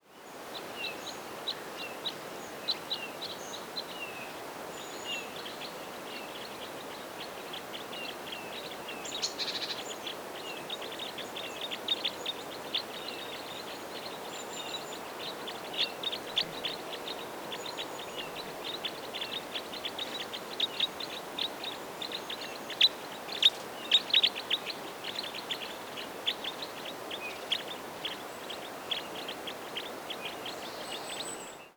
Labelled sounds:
Red Crossbill (Loxia curvirostra)
- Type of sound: flight call
- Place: Sääre, Torgu vald, Saaremaa, Estonia
- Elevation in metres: 10
- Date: 2023-10-24 08:30